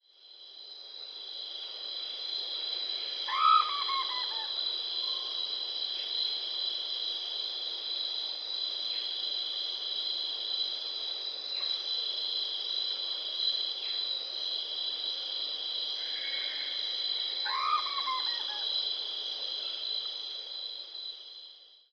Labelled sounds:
Blyth's Frogmouth (Batrachostomus affinis)
- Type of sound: dawn song
- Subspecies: affinis
- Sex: female
- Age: adult
- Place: Lenggor Forest, Johor, Malaysia
- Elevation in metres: 60
- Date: 2023-08-04 06:00